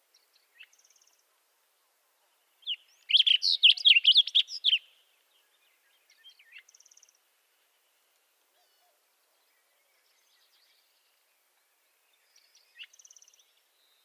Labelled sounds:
Blue Grosbeak (Passerina caerulea)
- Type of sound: song